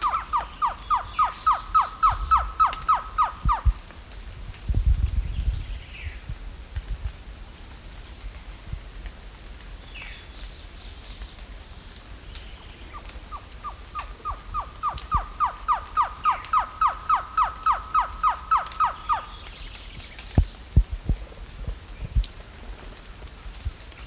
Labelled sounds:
Surucua Trogon (Trogon surrucura)
- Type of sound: song